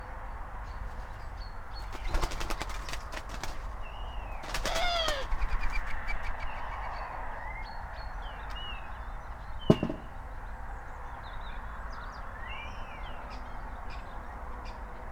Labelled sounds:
Eurasian Collared Dove (Streptopelia decaocto)
- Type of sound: call, wing beats
- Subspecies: decaocto
- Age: adult
- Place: Ryedale District, (near Helperthorpe), North Yorkshire, England, United Kingdom
- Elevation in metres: 80
- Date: 2020-01-10 07:53
- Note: Collared dove call ... SASS ... not filtered ... background noise